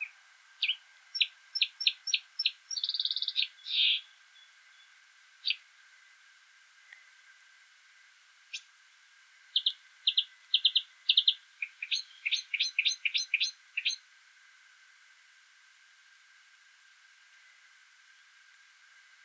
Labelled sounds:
Marsh Warbler (Acrocephalus palustris)
- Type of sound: song